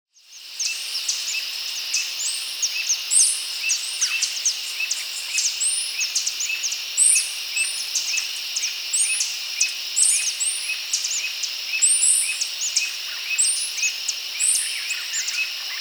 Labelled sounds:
Chapman's Swift (Chaetura chapmani)
- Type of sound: call
- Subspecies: viridipennis
- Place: Selva Andina, San Martín, Peru
- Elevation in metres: 1000
- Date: 2016-09-29 07:30
- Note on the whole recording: Vocalizations of the same four birds as in XC425028. Seen better at this point. Inner primaries molting. A Chaetura cinereiventris can be heard giving single notes and then a chatter starting at 1:20